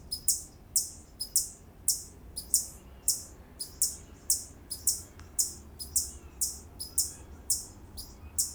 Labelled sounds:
Mexican Violetear (Colibri thalassinus)
- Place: San Cristóbal de las Casas, San Cristóbal de las Casas, Chiapas, Mexico
- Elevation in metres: 2200
- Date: 2021-08-07 09:00